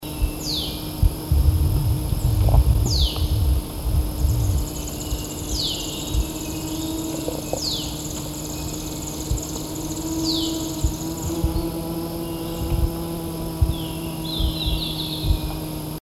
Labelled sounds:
Equatorial Greytail (Xenerpestes singularis)
- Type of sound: song
- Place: Morona-Santiago: w-slope Cord. de Cutucú, Ecuador
- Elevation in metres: 1360
- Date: 2002-08-24 11:30